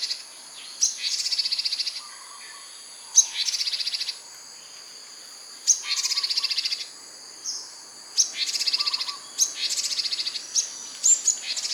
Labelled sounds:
Cinereous Tit (Parus cinereus)
- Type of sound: alarm call